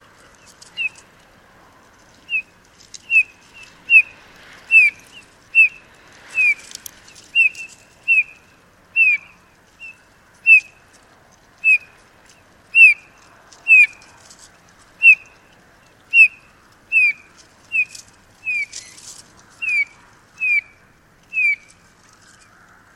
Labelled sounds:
Eurasian Bullfinch (Pyrrhula pyrrhula)
- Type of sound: call
- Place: Straumsbukta SNI, Norway
- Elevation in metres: 10
- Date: 2014-02-23 10:00
- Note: Zoom H6 and Telinga Stereo PIP